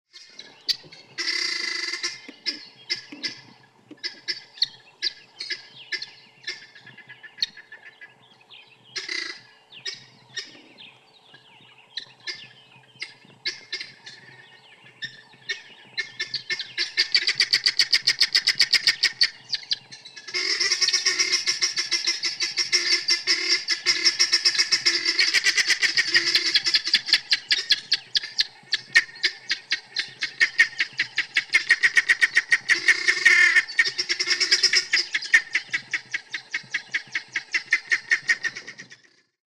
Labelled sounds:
Helmeted Guineafowl (Numida meleagris)
- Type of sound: call
- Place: Etosha National Park, east side, Namibia
- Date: 2016-11-16 7:00